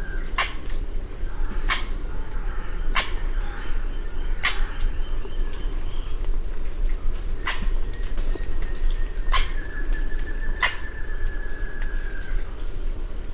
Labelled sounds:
Peruvian Recurvebill (Syndactyla ucayalae)
- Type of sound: call